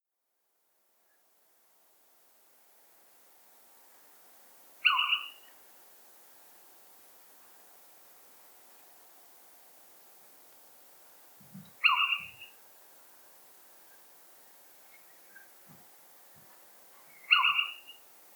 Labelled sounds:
Little Owl (Athene noctua)
- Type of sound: song
- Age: adult
- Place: Ida Gerhard, Netherlands
- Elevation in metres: 10
- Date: 2020-05-10 03:34